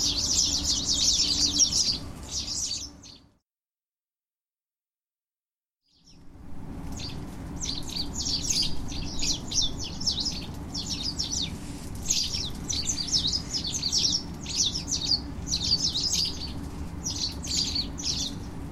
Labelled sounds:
White Wagtail (Motacilla alba)
- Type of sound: call